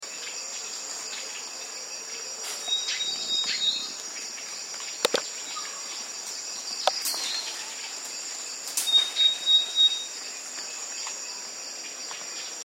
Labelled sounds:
Red-cheeked Wattle-eye (Platysteira blissetti)
- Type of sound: song
- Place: Kakum National Park, Ghana
- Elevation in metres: 170
- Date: 2014-02-25 11:00